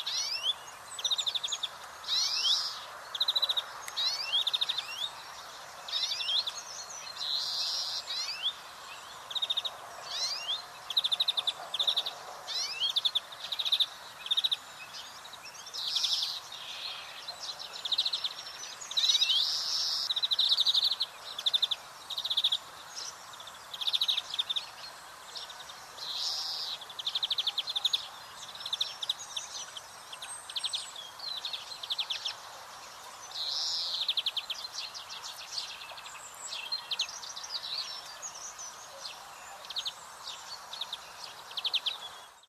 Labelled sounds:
European Greenfinch (Chloris chloris)